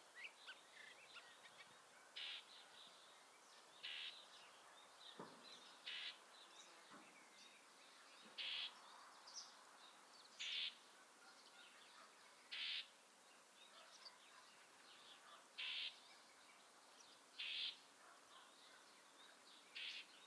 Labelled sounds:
Common Whitethroat (Curruca communis)
- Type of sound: call
- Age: adult
- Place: La Porte-du-Der, Haute-Marne, Grand Est, France
- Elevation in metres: 130
- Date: 2021-05-07 13:41
- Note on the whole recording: Filtre passe-haut. Individu dans un buisson au bord d'une route. Un peu de nuage et pas mal de vent